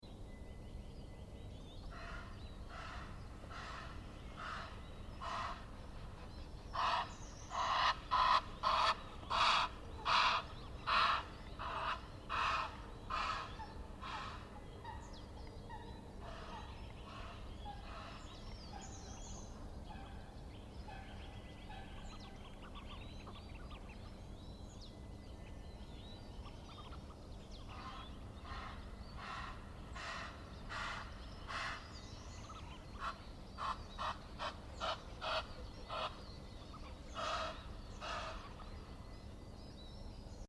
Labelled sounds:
Egyptian Goose (Alopochen aegyptiaca)
- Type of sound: flight call
- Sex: male
- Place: NSG Kirchheimer Wasen, Baden-Württemberg, Germany
- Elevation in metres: 180
- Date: 2014-02-16 10:30